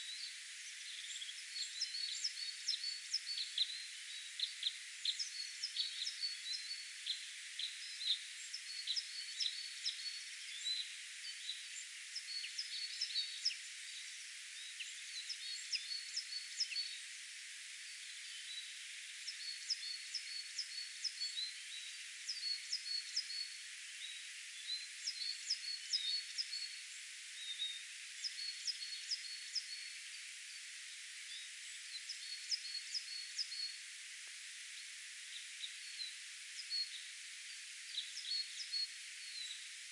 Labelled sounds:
Coal Tit (Periparus ater)
- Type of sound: song